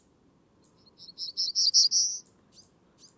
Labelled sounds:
Golden-cheeked Warbler (Setophaga chrysoparia)
- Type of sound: song
- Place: Bertram, Burnet County, Texas, United States
- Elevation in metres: 360
- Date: 2015-03-31 09:00